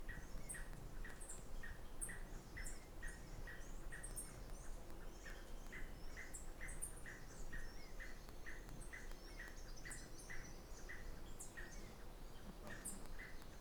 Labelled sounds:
Blackish Tapaculo (Scytalopus latrans)
- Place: Villamaría, Caldas, Colombia
- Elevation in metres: 2900
- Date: 2021-01-15 08:00